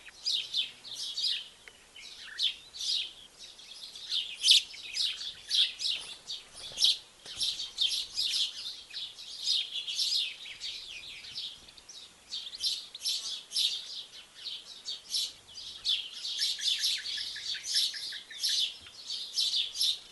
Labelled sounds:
House Sparrow (Passer domesticus)